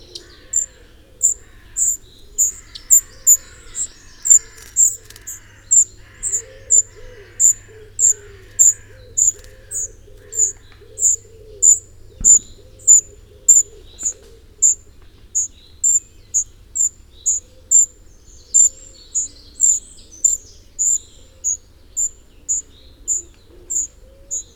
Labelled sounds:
Spotted Flycatcher (Muscicapa striata)
- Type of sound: call